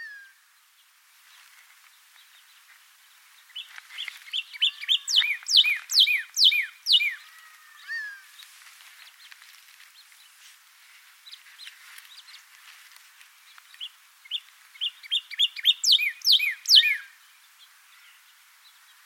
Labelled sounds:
Northern Cardinal (Cardinalis cardinalis)
- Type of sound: song